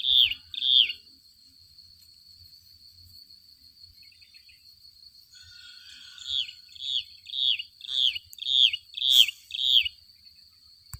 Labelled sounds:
Javan Bush Warbler (Locustella montis)
- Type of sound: song